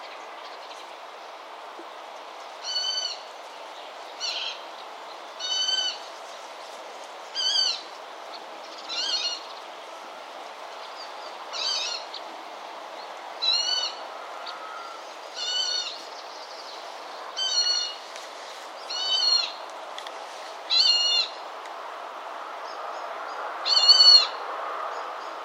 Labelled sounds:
Water Rail (Rallus aquaticus)
- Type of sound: call